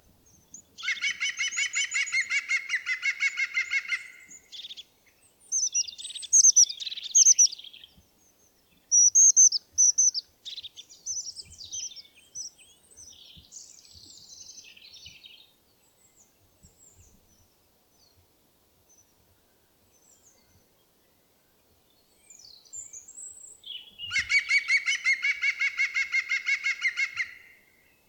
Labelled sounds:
European Green Woodpecker (Picus viridis)
- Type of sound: song
- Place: Tjele, Viborg Municipality, Central Denmark Region, Denmark
- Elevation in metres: 40
- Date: 2021-04-03 08:35